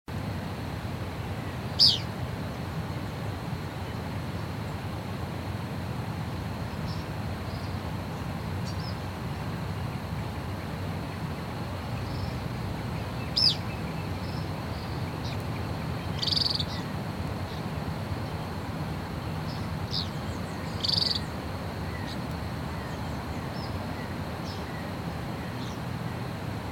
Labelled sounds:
Coopmans's Elaenia (Elaenia brachyptera)
- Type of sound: call
- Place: Napo: Río Quijos at El Salado oil pumping station, Ecuador
- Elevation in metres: 1277
- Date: 2012-09-05 06:00